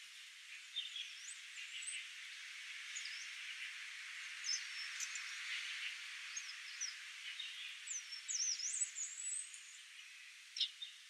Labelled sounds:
Yellow-browed Warbler (Phylloscopus inornatus)